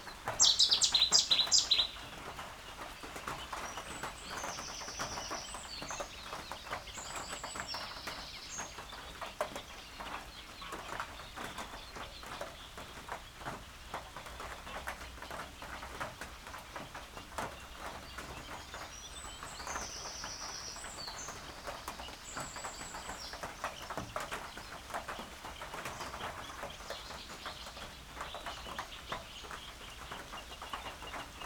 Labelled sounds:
Cetti's Warbler (Cettia cetti)
- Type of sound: song